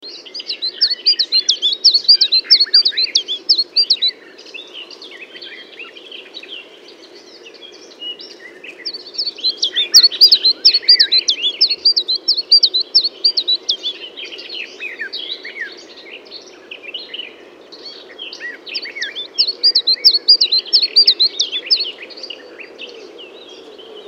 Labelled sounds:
Common Chiffchaff (Phylloscopus collybita)
- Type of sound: song
- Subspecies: tristis
- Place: Ullerup skov, Hundested, Halsnæs Municipality, Capital Region of Denmark, Denmark
- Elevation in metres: 20
- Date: 2014-05-26 17:00